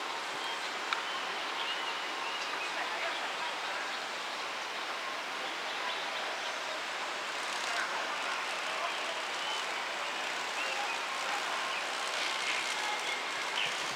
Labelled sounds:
Plaintive Cuckoo (Cacomantis merulinus)
- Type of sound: song
- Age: adult
- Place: 武宣县(Wusuan), Lai Bin Shi, Guangxi, China
- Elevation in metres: 70
- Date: 2022-07-24 18:06
- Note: Zoom F1+sgh6 recorded VEERY distant, recorded from my bedroom window